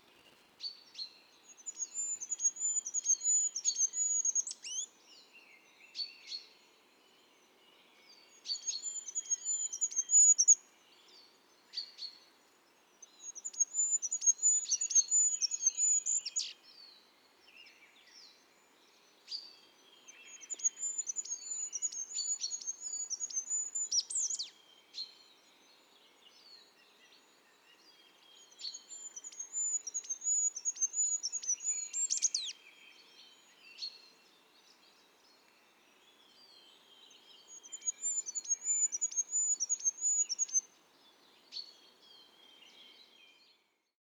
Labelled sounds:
Goldcrest (Regulus regulus)
- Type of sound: song